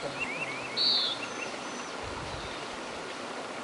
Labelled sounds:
Western Wood Pewee (Contopus sordidulus)
- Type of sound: call
- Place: Los Filtros Viejos, Morelia, Michoacán, Mexico
- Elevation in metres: 2000
- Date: 2013-05-08 10:00